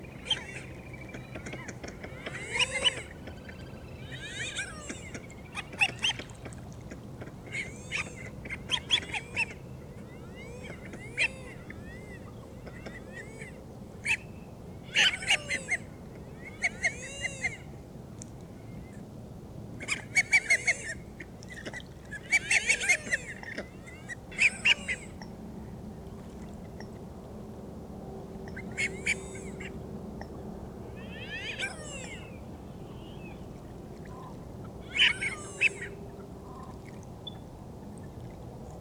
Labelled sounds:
Common Pochard (Aythya ferina)
- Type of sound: Nocturnal calls
- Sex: male
- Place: Arrondissement de Montbard (near Époisses), Côte-d'Or, Bourgogne-Franche-Comté, France
- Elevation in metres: 240
- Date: 2022-03-19 03:00